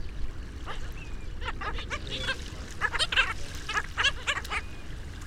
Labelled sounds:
Black Skimmer (Rynchops niger)
- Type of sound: call
- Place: Ahome, Sinaloa, Mexico
- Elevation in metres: 0
- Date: 2020-01-28 09:30